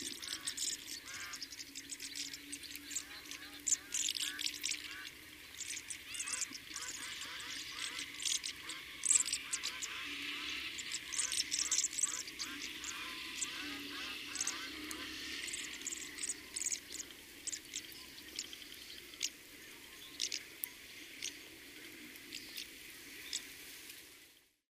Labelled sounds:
Yellow-billed Oxpecker (Buphagus africanus)